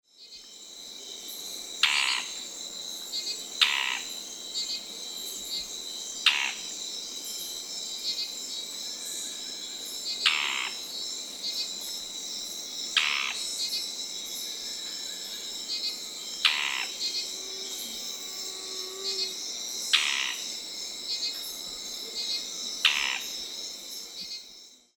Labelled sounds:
Buff-throated Foliage-gleaner (Automolus ochrolaemus)
- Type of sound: call, calls
- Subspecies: pallidigularis
- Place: Esmeraldas: Awacachi Biological Corridor, Río Bogotá area, Ecuador
- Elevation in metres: 100